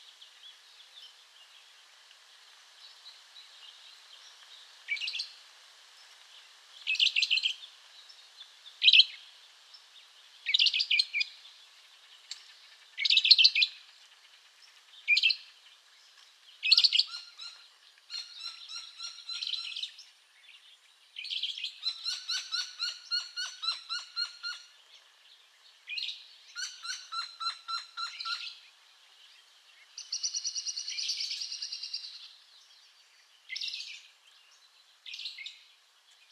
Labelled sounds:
Crissal Thrasher (Toxostoma crissale)
- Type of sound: call